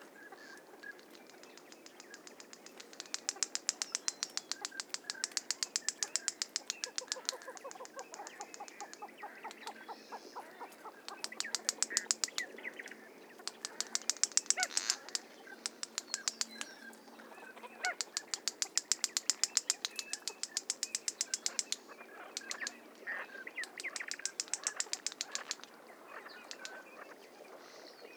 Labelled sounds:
Wren-like Rushbird (Phleocryptes melanops)